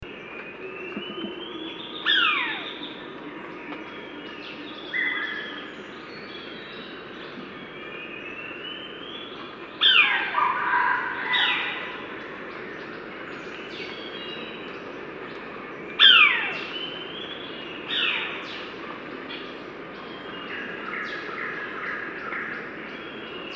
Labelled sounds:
Bar-bellied Pitta (Hydrornis elliotii)
- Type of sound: call
- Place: Cát Tiên National Park, Tân Phú, Dong Nai, Vietnam
- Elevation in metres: 140
- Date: 2017-02-05 05:37
- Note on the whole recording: A second individual calling and a third singing in the background